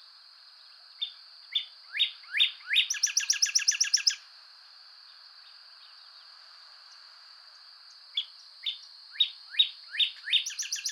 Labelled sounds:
Northern Cardinal (Cardinalis cardinalis)
- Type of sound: song